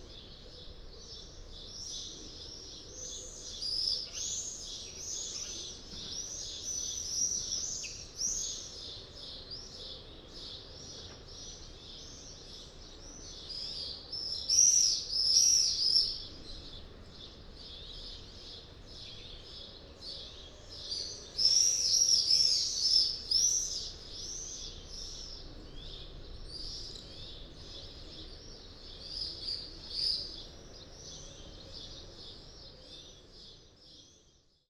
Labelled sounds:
Common Swift (Apus apus)